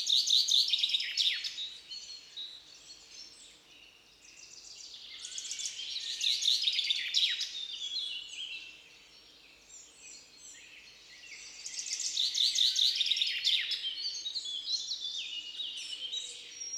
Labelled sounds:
Common Chaffinch (Fringilla coelebs)
- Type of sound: song